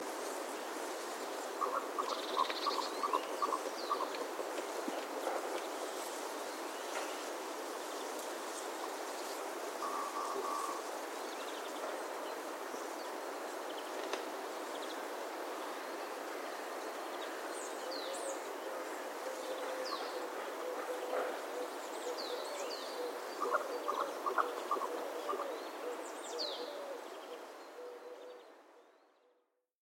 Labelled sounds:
Common Merganser (Mergus merganser)
- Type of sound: call
- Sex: male
- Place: Muri bei Bern, Bern, Bern, Switzerland
- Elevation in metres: 500
- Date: 2016-02-09 10:00